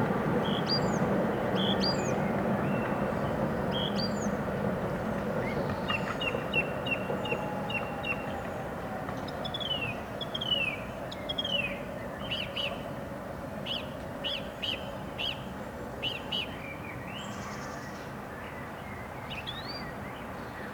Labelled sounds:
Song Thrush (Turdus philomelos)
- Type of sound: song